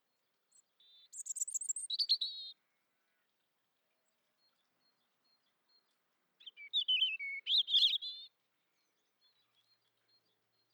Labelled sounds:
European Robin (Erithacus rubecula)
- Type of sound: song
- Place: Underhill Farm, Peak National Park, Staffordshire, England, United Kingdom
- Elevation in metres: 340
- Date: 2018-03-07 11:30
- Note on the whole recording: stereo xy, bird singing from 2m perch following snow storm